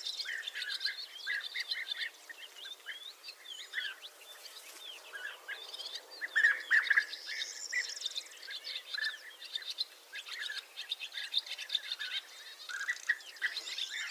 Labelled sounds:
European Bee-eater (Merops apiaster)